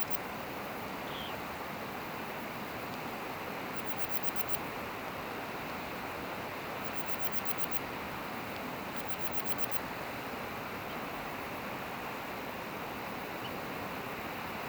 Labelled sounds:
Dunlin (Calidris alpina)
- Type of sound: flight call, nocturnal flight call
- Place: Ouessant, Finistère, Bretagne, France
- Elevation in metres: 30
- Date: 2020-08-17 01:00